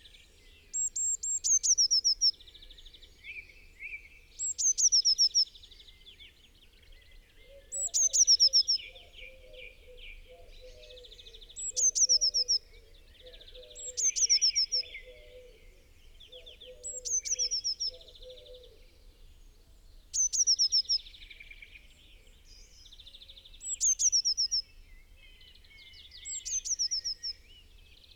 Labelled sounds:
Eurasian Blue Tit (Cyanistes caeruleus)
- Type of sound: song